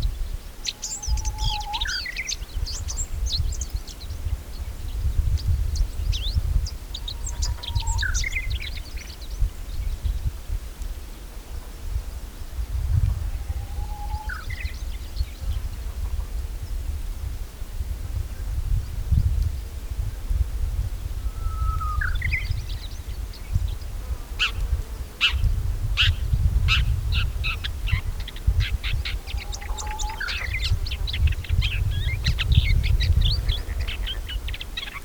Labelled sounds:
Brown Shrike (Lanius cristatus)
- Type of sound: call, song
- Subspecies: confusus
- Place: Khasanskiy rayon, Primorskiy kray, Russian Federation
- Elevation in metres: 130
- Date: 2015-05-07 09:00